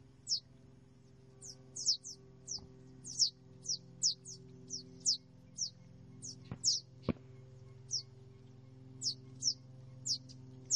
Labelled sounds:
Black-headed Weaver (Ploceus melanocephalus)